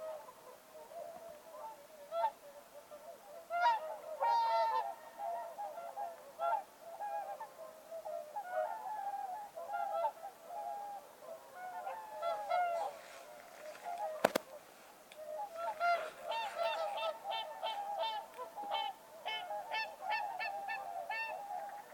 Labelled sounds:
Whooper Swan (Cygnus cygnus)